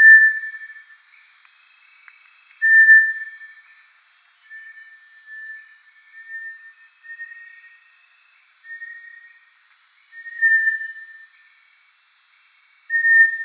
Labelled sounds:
Bartlett's Tinamou (Crypturellus bartletti)
- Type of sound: song